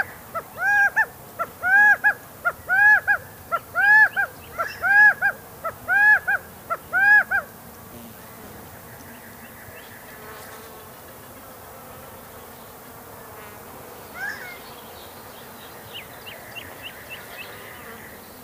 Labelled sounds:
Gambel's Quail (Callipepla gambelii)